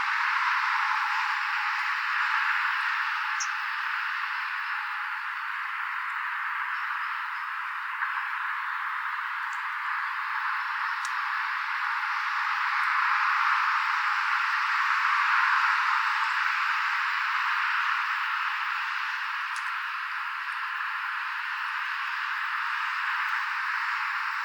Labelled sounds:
Yellowhammer (Emberiza citrinella)